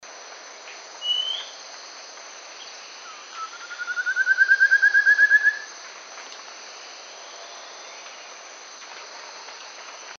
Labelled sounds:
Visayan Blue Fantail (Rhipidura samarensis)
- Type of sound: song
- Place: Trail to plateau, Samar National Park HQ, Eastern Visayas, Philippines
- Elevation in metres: 260
- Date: 2020-02-23 09:53